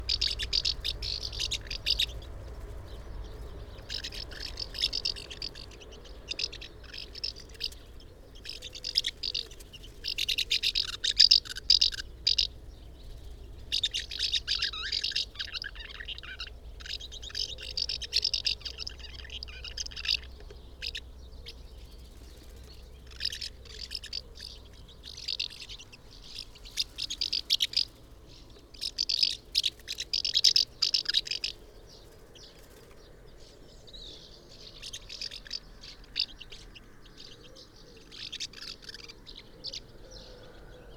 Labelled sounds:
Common House Martin (Delichon urbicum)
- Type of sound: call, flight call
- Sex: female, male
- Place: Ryedale District (near Helperthorpe), North Yorkshire, England, United Kingdom
- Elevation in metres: 80
- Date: 2014-07-28 06:03
- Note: House martin calls ... not filtered ... parabolic ... recorded close to nest